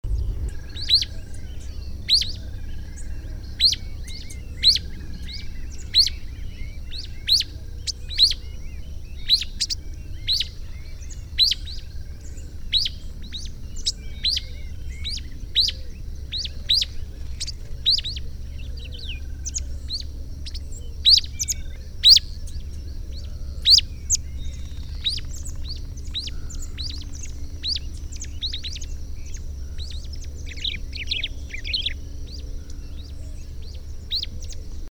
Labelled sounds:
Black-throated Saltator (Saltatricula atricollis)
- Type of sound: call
- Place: Itirapina, SP, Brazil
- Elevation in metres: 750
- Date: 2002-12-20 06:09
- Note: Cerrado with scattered bushes. Two or three birds calling